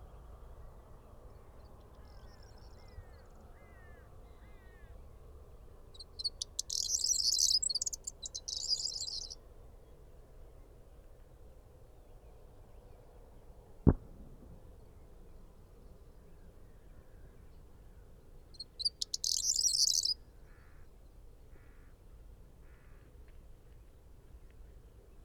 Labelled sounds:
Corn Bunting (Emberiza calandra)
- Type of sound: song